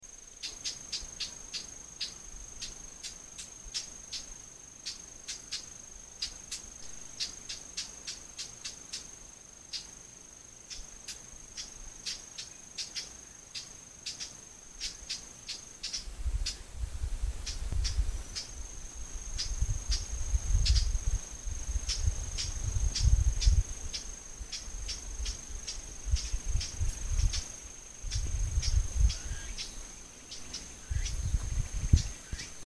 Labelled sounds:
Japanese Bush Warbler (Horornis diphone)
- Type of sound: call
- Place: Gageo-do, Sinan-gun, Jeollanam-do, South Korea
- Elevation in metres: 320
- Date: 2014-09-07 03:00